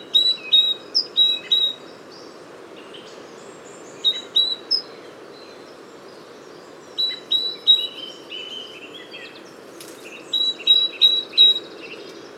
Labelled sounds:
Great Tit (Parus major)